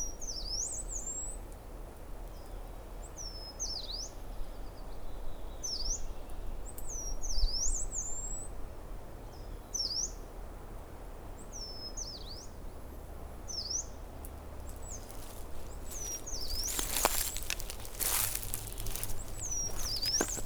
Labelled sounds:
Yellow-browed Warbler (Phylloscopus inornatus)